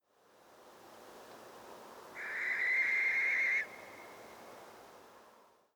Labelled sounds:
Western Barn Owl (Tyto alba)
- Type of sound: nocturnal flight call
- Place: Tarnos, Landes, Nouvelle-Aquitaine, France
- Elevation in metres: 40
- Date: 2021-10-16 22:19